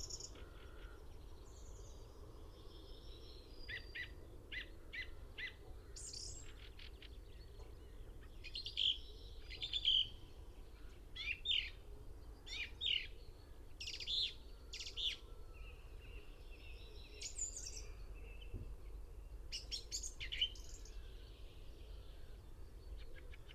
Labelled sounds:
Song Thrush (Turdus philomelos)
- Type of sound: song